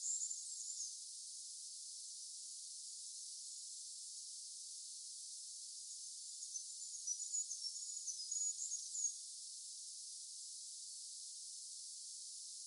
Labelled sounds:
Goldcrest (Regulus regulus)
- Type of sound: song